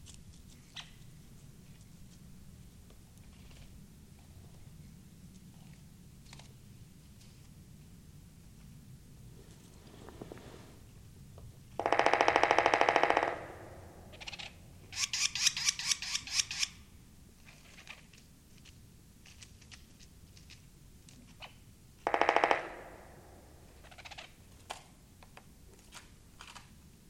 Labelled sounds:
Eurasian Three-toed Woodpecker (Picoides tridactylus)
- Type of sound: call, song
- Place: Muddus, Gällivare, Norrbottens län, Sweden
- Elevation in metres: 380
- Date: 2017-04-05 12:00